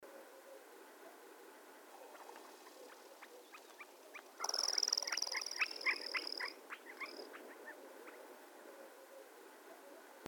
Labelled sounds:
See-see Partridge (Ammoperdix griseogularis)
- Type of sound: flight call
- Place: NE of Jumah Al Jandal, Sakaka, Al Jowf Province, Saudi Arabia
- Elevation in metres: 700
- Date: 2021-12-11 08:13